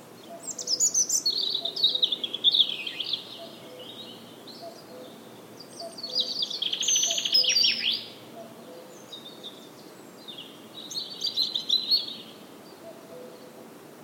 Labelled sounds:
European Robin (Erithacus rubecula)
- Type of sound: song